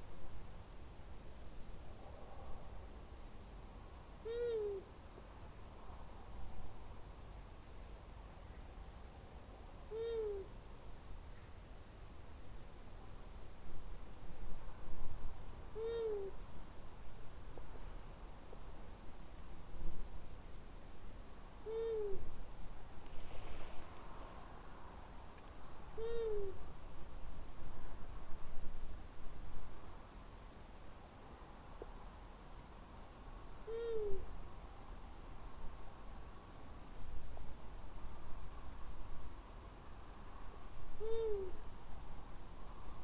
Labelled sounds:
Long-eared Owl (Asio otus)
- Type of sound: song